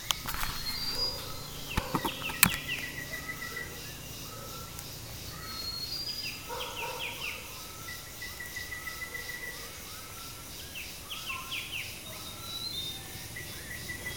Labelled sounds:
Malayan Partridge (Arborophila campbelli)
- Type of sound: call
- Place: Frasers Hill, Malaysia
- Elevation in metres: 1305
- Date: 2018-06-08 07:30